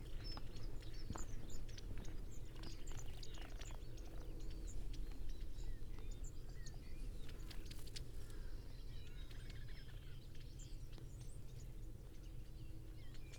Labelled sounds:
Long-tailed Tit (Aegithalos caudatus)
- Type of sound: call
- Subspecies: rosaceus
- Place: Great Britain (near West Lutton), North Yorkshire, England, United Kingdom
- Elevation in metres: 110
- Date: 2020-03-21 06:50